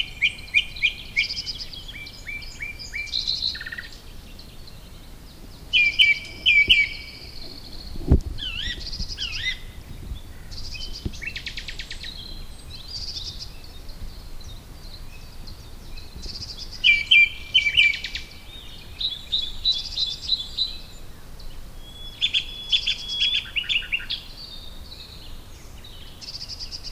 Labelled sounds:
Song Thrush (Turdus philomelos)
- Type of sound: song